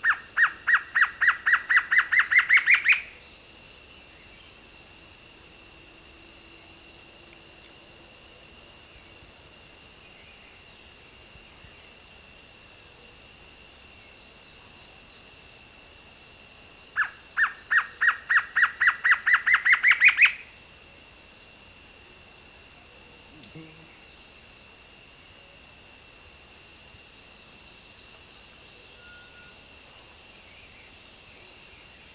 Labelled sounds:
Black-crested Antshrike (Sakesphorus canadensis)
- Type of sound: Song